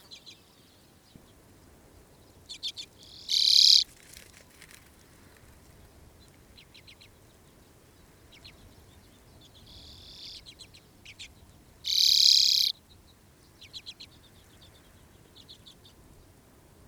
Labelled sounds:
Arctic Redpoll (Acanthis hornemanni)